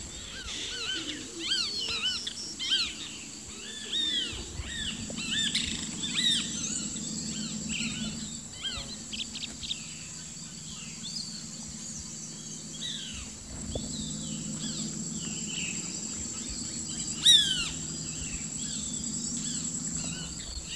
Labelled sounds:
Great Kiskadee (Pitangus sulphuratus)